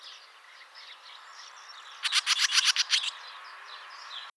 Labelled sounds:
Barn Swallow (Hirundo rustica)
- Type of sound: call
- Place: Braccagni, Grosseto, Italy
- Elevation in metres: 30
- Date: 2012-05-01 06:00
- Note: male copulation calls